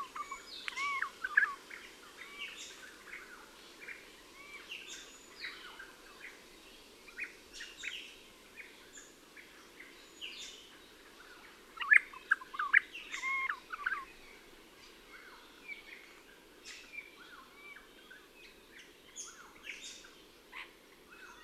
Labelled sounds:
Regent Honeyeater (Anthochaera phrygia)